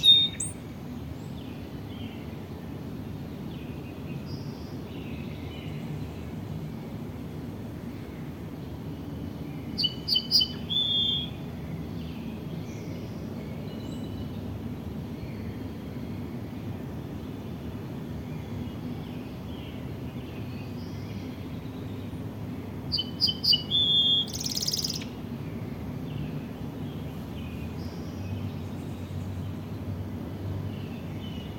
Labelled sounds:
Song Sparrow (Melospiza melodia)
- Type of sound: song